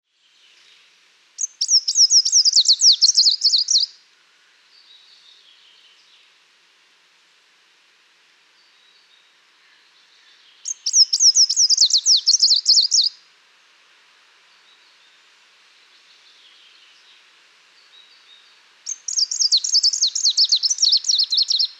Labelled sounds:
Greenish Warbler (Phylloscopus trochiloides)
- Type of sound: song
- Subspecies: viridanus
- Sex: male
- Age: adult
- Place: Półwysep Helski, Poland
- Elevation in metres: 0
- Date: 2020-06-14 08:20
- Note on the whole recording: male nr 10 Strong wind